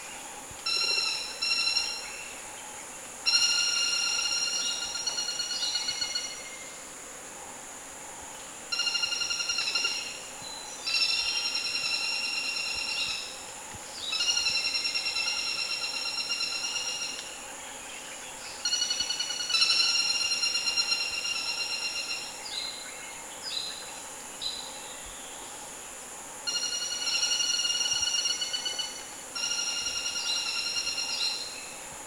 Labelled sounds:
Greater Flameback (Chrysocolaptes guttacristatus)
- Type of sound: call
- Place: Kaeng Krachan National Park, Ban Krang, KM 15-18, Phetchaburi, Thailand
- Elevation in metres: 320
- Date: 2014-03-14 09:30
- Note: 3 birds together, in more open forest at western side of streambed area